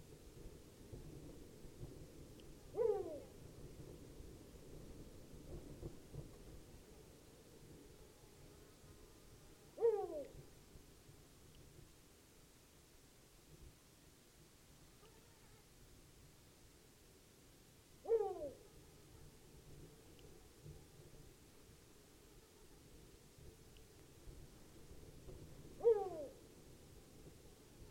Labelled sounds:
Pharaoh Eagle-Owl (Bubo ascalaphus)
- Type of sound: song